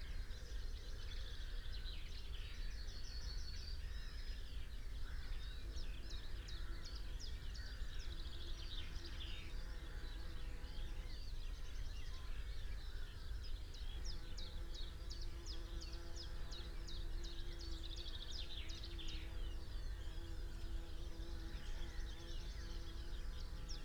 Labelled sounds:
Carrion Crow (Corvus corone)